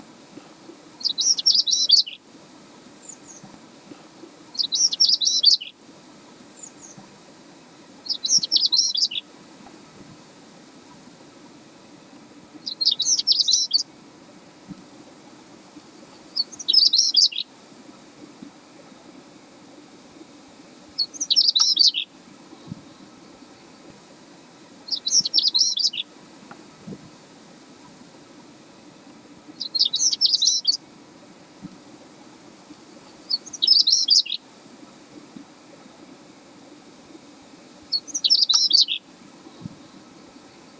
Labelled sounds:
European Stonechat (Saxicola rubicola)
- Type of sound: song
- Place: Oder-Spree (near Gosen-Neu Zittau), Brandenburg, Germany
- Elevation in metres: 30
- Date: 2019-04-30 12:05